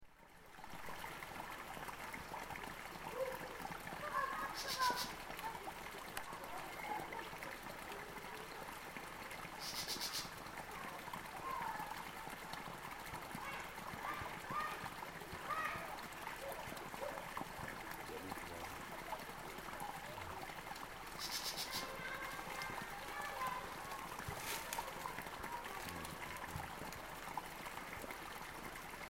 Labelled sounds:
Western Square-tailed Drongo (Dicrurus occidentalis)
- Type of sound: call
- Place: Dande, Kédougou, Senegal
- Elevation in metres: 440
- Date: 2016-03-23 11:00